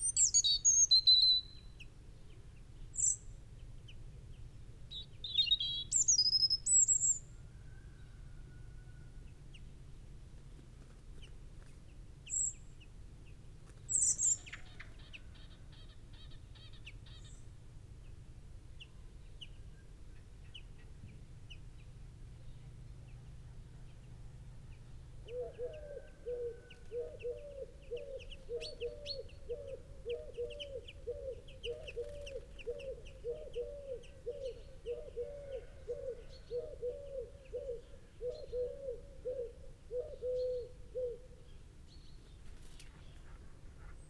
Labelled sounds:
European Robin (Erithacus rubecula)
- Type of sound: song